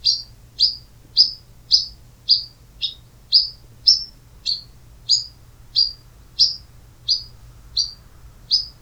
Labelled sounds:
European Pied Flycatcher (Ficedula hypoleuca)
- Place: Cuenca Alta del Manzanares (near Soto del Real), Madrid, Comunidad de Madrid, Spain
- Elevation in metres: 900
- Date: 2023-08-15 06:30